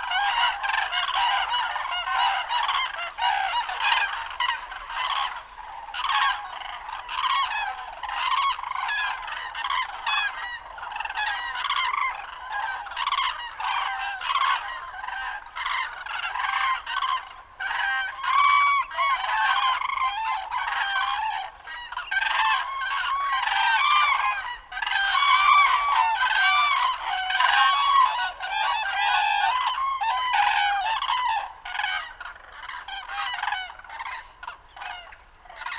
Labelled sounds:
Common Crane (Grus grus)
- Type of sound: call